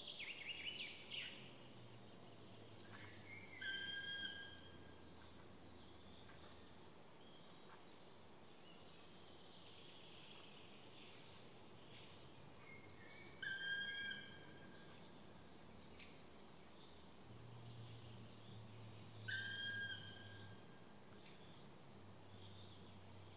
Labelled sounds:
Black Woodpecker (Dryocopus martius)